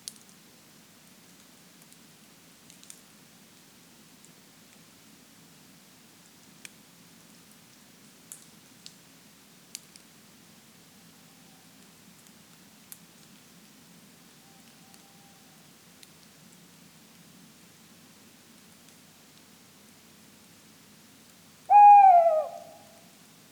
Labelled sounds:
Tawny Owl (Strix aluco)
- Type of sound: song